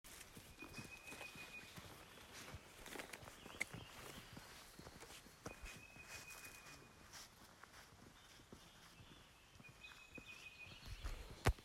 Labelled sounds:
Rufous-capped Babbler (Cyanoderma ruficeps)
- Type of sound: call
- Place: Bompu Camp, Eaglenest, Arunachal Pradesh, India
- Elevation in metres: 1900
- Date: 2019-03-23 16:00